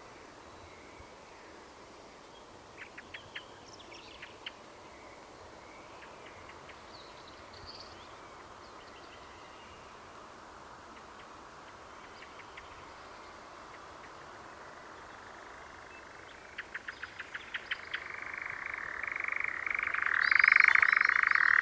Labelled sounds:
European Nightjar (Caprimulgus europaeus)
- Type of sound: song